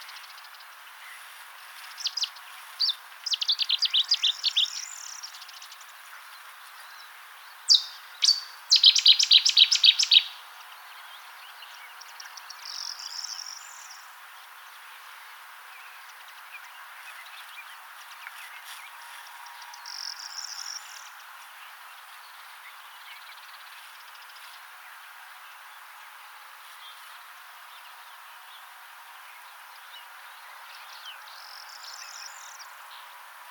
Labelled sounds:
Cetti's Warbler (Cettia cetti)
- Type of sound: song
- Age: adult, uncertain
- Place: Barragem do Roxo, Beja, Portugal
- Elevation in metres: 150
- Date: 2020-03-19
- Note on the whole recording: 0:37, 1:27, 2:01 Editing: High-pass filter, some amplification. Recorder: Olympus LS-12 Microphone: Recorder internal